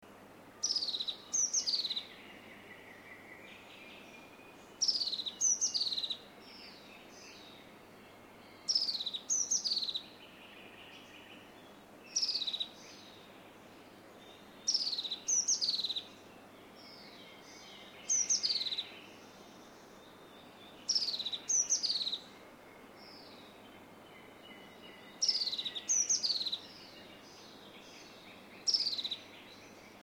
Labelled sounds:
Azure Tit (Cyanistes cyanus)
- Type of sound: song
- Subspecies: tianschanicus
- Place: Sharyn Hunting Lodges, Shonzhy (Chundzha), Kazakhstan
- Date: 2007-05-07